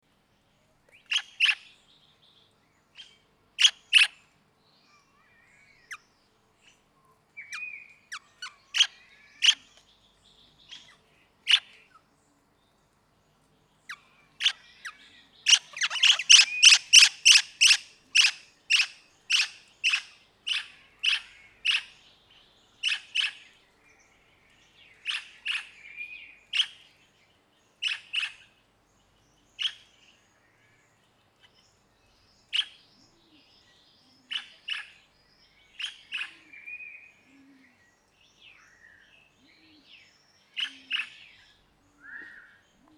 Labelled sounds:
Crimson Rosella (Platycercus elegans)
- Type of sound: call
- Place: O'Reilly's Rainforest Retreat, Lamington National Park, Queensland, Australia
- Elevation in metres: 900
- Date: 2016-01-05 09:00
- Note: calls from a small flock of birds moving around near a feeding area by the lodge